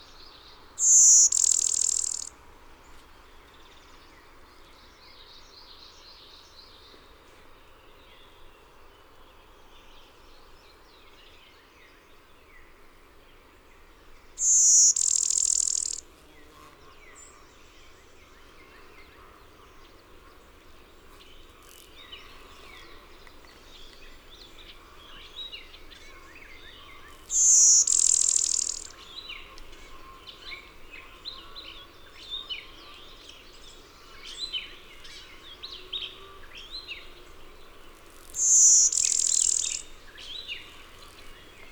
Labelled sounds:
Blue-winged Warbler (Vermivora cyanoptera)
- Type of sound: song
- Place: Miami Whitewater Forest, Hamilton County, Ohio Strimple Rd., United States
- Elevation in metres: 160
- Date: 2009-05-05 12:00